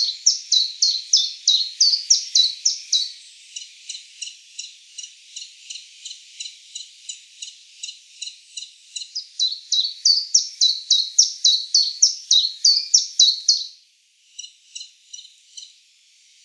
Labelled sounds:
Common Chiffchaff (Phylloscopus collybita)
- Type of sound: song